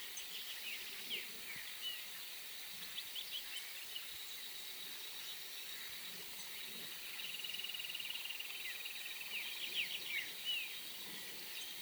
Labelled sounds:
Masked Yellowthroat (Geothlypis aequinoctialis)
- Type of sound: song